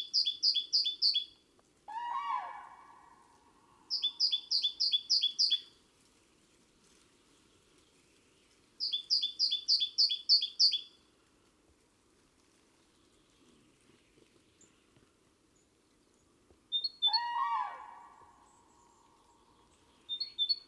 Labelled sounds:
Great Tit (Parus major)
- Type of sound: song